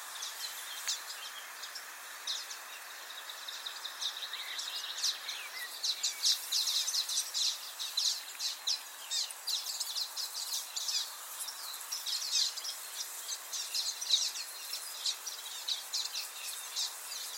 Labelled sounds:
Common Waxbill (Estrilda astrild)
- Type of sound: call
- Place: Estuário do Âncora, Caminha, Viana do Castelo, Portugal
- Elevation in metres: 0
- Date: 2021-06-20 12:58